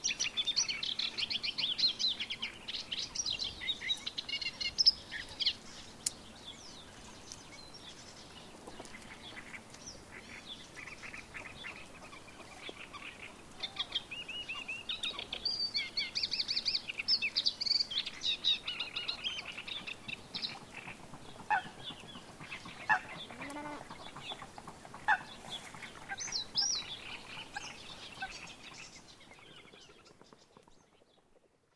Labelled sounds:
Moustached Warbler (Acrocephalus melanopogon)
- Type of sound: song